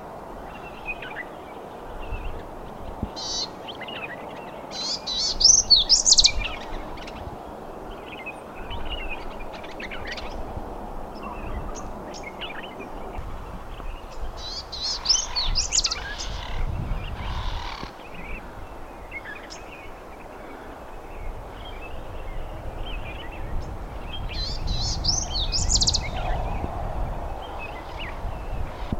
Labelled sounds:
White-bellied Sunbird (Cinnyris talatala)
- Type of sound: song